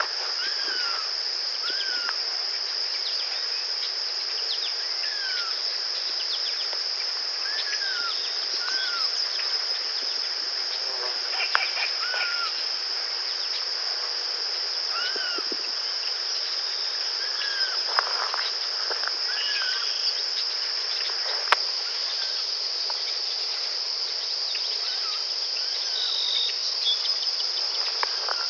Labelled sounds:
Least Bittern (Ixobrychus exilis)
- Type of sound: call
- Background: Sora (Porzana carolina)
- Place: Willow Slough-Beaver (near Morocco), Newton County, Indiana, United States
- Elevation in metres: 200
- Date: 2015-08-01 08:00
- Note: Least Bittern "keck" at ~11-12-second mark. Low moans throughout are Sora. See XC266626